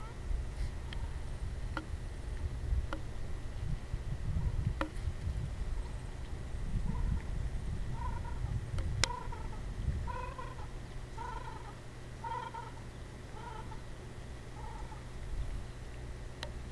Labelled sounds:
Ruddy Shelduck (Tadorna ferruginea)
- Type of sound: flight call
- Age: adult
- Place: Donske, Ukraine
- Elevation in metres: 280
- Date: 2020-04-24 08:30